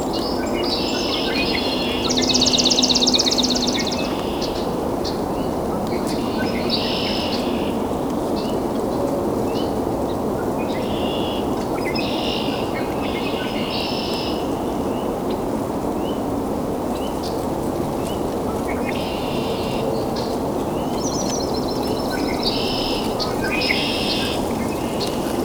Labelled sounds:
Swamp Sparrow (Melospiza georgiana)
- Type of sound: song
- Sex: male
- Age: adult
- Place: Sainte-Dorothée Woods (near Laval), Laval, Québec, Canada
- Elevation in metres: 40
- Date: 2024-04-17 08:00
- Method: in the hand